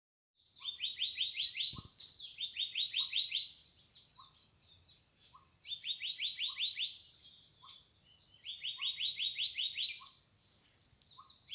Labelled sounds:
Black-naped Monarch (Hypothymis azurea)
- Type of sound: song
- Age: adult
- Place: Sinhagad Valley, Pune, Maharashtra, India
- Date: 2020-12-07 07:30
- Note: Habitat : Dense forest on a bit elevation at base of a fort Sex - unknown, age - adult Light : early morning light weather : cold